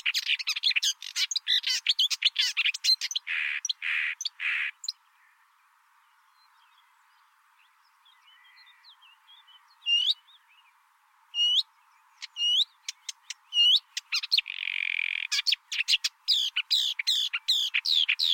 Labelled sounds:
Marsh Warbler (Acrocephalus palustris)
- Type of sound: song